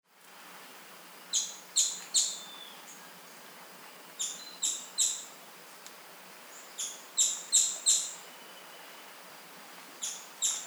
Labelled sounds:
Streak-capped Treehunter (Thripadectes virgaticeps)
- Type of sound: call
- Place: RNA Arrierito Antioqueño, Anorí, Antioquia, Colombia
- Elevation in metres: 1500
- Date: 2017-01-23 09:00